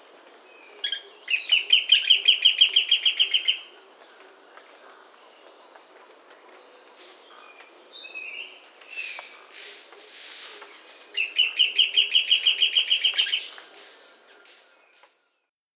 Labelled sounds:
Dusky Antbird (Cercomacroides tyrannina)
- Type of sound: song
- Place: Achiote Road, Colón, Panama
- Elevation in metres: 40
- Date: 2019-01-27 08:00